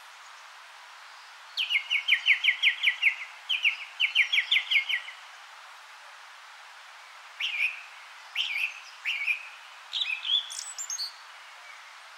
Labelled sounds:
Song Thrush (Turdus philomelos)
- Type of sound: song